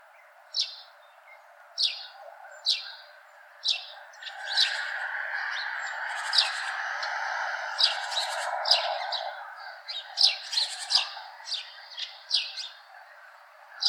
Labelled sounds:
Eurasian Tree Sparrow (Passer montanus)
- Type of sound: song